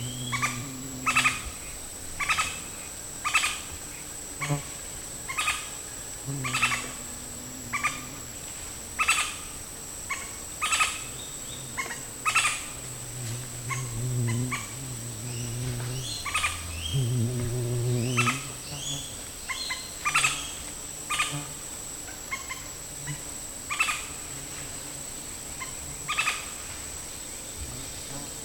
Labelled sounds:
Crimson-crested Woodpecker (Campephilus melanoleucos)